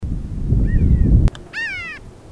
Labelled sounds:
Pinyon Jay (Gymnorhinus cyanocephalus)
- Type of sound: call
- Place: Cameo, Mesa County, Colorado, United States
- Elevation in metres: 1000
- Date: 2010-04-20
- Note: First call note from a distant tree the second as it flew over me. I cut out someone talking in the middle of the recording so the length between calls is shortened